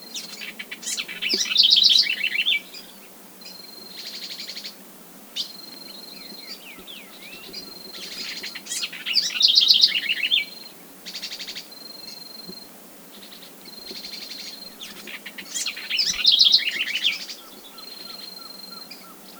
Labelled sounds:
House Wren (Troglodytes aedon)
- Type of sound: song